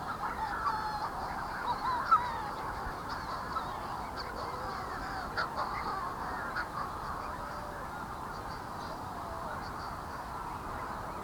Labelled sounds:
Manx Shearwater (Puffinus puffinus)